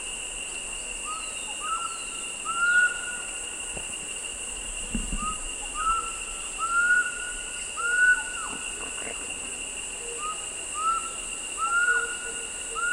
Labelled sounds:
Black Cuckoo (Cuculus clamosus)
- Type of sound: song
- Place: Bobiri Butterfly Reserve, Ghana
- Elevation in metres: 220
- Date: 2018-02-12 09:00